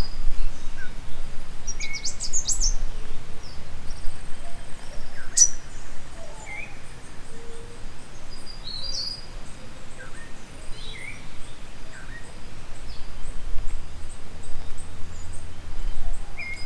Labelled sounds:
Chestnut-capped Warbler (Basileuterus delattrii)